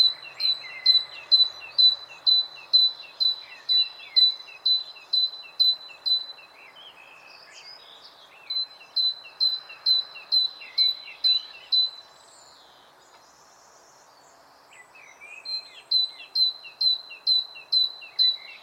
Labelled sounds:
Great Tit (Parus major)